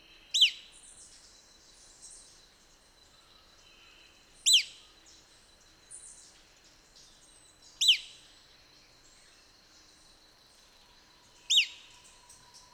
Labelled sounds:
Yellow-throated Spadebill (Platyrinchus flavigularis)